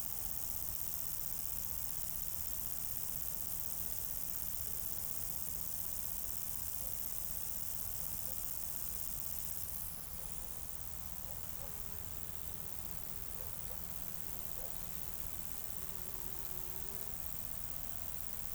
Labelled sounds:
Eurasian meadow katydid (Conocephalus dorsalis)
- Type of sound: calling song